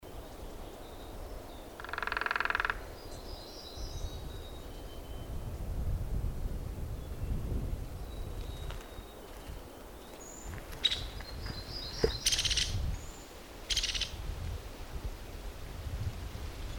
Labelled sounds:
Nuttall's Woodpecker (Dryobates nuttallii)
- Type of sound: drum, flight calls
- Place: Los Manzanos, Sierra San Pedro Martir, Baja California, Mexico
- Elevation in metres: 1700
- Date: 2006-05-08